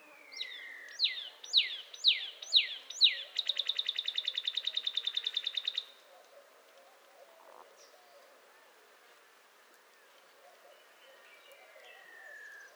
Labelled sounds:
Montezuma Quail (Cyrtonyx montezumae)
- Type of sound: duet